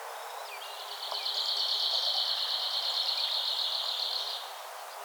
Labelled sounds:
Arctic Warbler (Phylloscopus borealis)
- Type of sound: song
- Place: Rechka Mishiha village at Baikal Ringing Station, Tankhoy, Irkutsk, Russian Federation
- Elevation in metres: 461
- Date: 2018-05-27 14:05